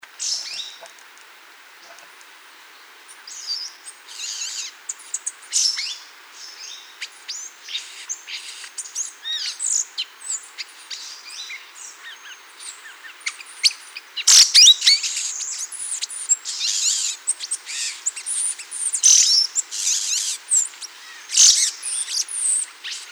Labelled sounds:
Yellow-green Grosbeak (Caryothraustes canadensis)
- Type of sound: call, song
- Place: Reserva Biológica de Sooretama, ES, Brazil
- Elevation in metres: 60
- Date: 1999-04-27 11:00
- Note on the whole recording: humid forest - with mixed flock